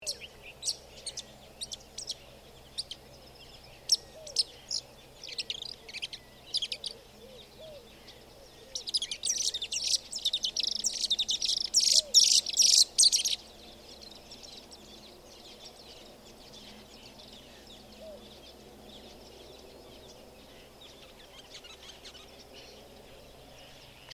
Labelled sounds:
Pied Kingfisher (Ceryle rudis)
- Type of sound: song
- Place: Speke Bay Lodge, Tanzania
- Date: 2007-04-09
- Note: near nesting site